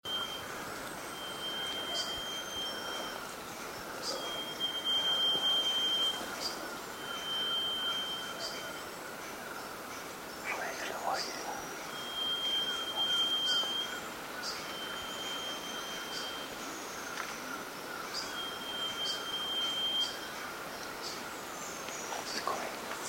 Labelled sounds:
Green Cochoa (Cochoa viridis)
- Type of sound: song
- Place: Below Bompu Camp Eagles Nest at 1200 m, India
- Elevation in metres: 1400
- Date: 2013-04-05 11:00